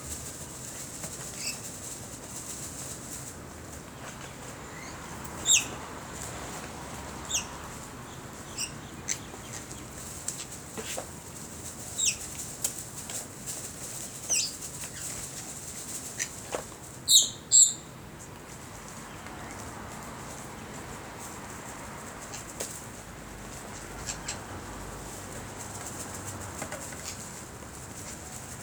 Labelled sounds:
Australian White Ibis (Threskiornis molucca)
- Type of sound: call